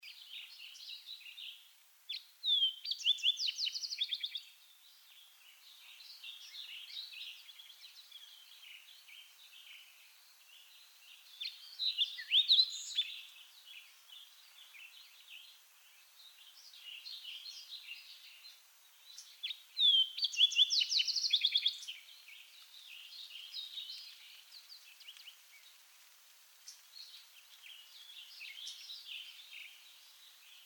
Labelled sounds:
Thick-billed Fox Sparrow (Passerella megarhyncha)
- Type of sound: song
- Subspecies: monoensis
- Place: Glass Mountain, Mono, California, United States
- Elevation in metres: 2600
- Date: 1995-07-03 07:00
- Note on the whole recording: taxonomy of Swarth and G & M; cf Unitt (2004), who subsumes it into megarhynchus(a)